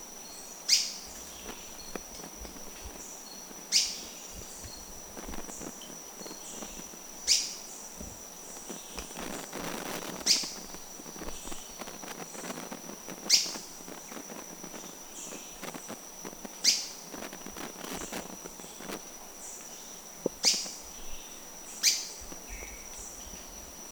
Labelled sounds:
White-throated Spadebill (Platyrinchus mystaceus)
- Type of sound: call